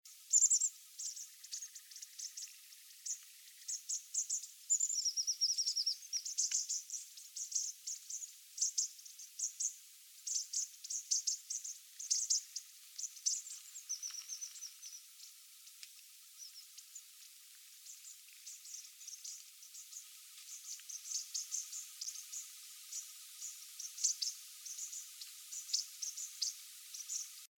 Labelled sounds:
American Bushtit (Psaltriparus minimus)
- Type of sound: call
- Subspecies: plumbeus
- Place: New York Mountains, San Bernardino County, California, United States
- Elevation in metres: 1700
- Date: 1995-05-25
- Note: P. m. providentialis in Grinnell & Miller